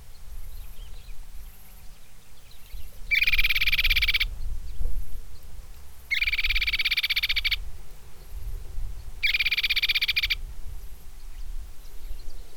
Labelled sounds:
Rusty-backed Antwren (Formicivora rufa)
- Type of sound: call